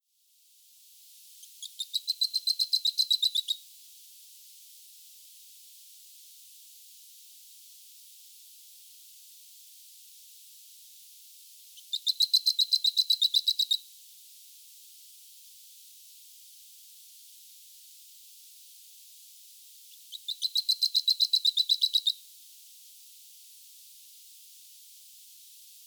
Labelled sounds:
Scale-throated Earthcreeper (Upucerthia dumetaria)
- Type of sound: song
- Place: Minas de Paramillos, Villavicencio, Mendoza, Argentina
- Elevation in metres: 2800
- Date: 2018-10-15 07:00